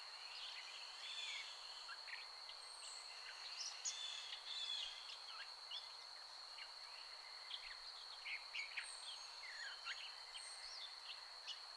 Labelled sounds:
Grey Catbird (Dumetella carolinensis)
- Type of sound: subsong